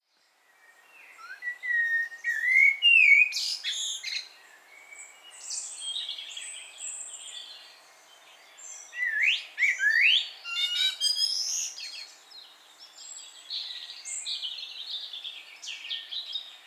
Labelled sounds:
Common Blackbird (Turdus merula)
- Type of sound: song
- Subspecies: azorensis
- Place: Azores, Portugal
- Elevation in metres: 280
- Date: 2015-07-06 18:00